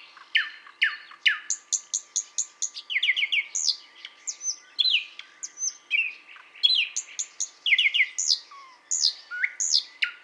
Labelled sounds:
Thrush Nightingale (Luscinia luscinia)